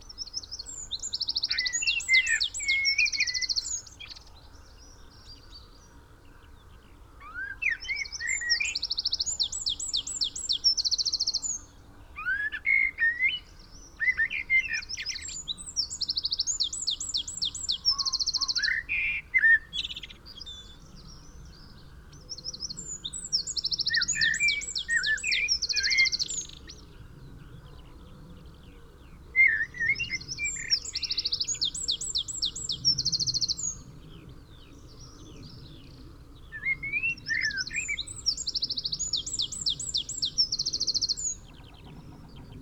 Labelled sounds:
Common Blackbird (Turdus merula)
- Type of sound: song